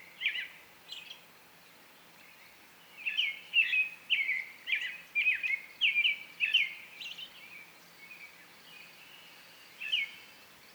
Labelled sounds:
American Robin (Turdus migratorius)
- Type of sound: song